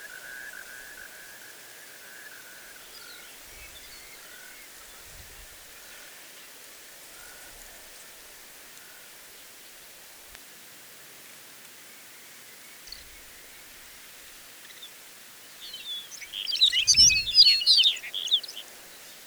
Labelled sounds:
Lapland Longspur (Calcarius lapponicus)
- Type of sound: song